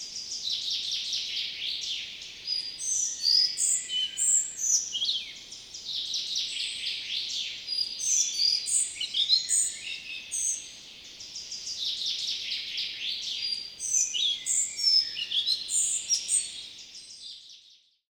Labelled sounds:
Collared Flycatcher (Ficedula albicollis)
- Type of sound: song